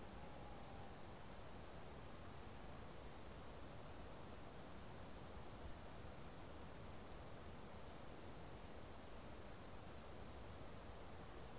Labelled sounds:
Tawny Owl (Strix aluco)
- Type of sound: song